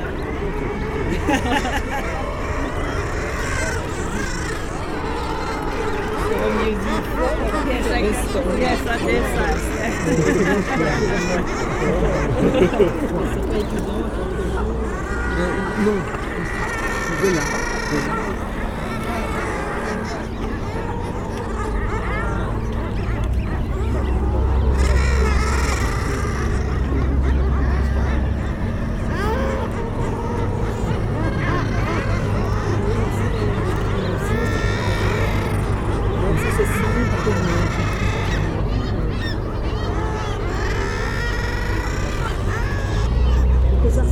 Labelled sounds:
Common Murre (Uria aalge)